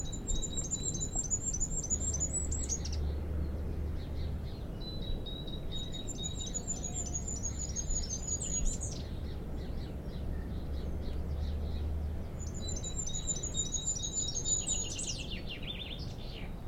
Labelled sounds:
Goldcrest (Regulus regulus)
- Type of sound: song
- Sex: male
- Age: adult
- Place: Botolphs Bridge, Kent, England, United Kingdom
- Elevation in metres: 0
- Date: 2022-05-06 07:30